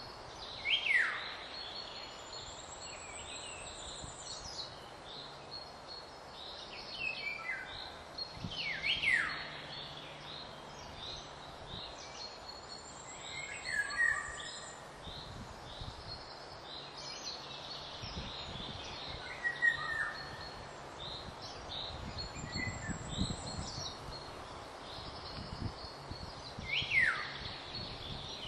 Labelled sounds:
Eurasian Golden Oriole (Oriolus oriolus)